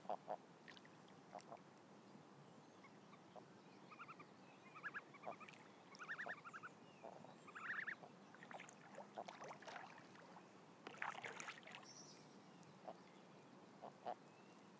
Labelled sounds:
Common Eider (Somateria mollissima)
- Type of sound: call, hatchling or nestling
- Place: Södra hällarna, Visby, Gotland, Sweden
- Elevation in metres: 20
- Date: 2019-06-05 04:47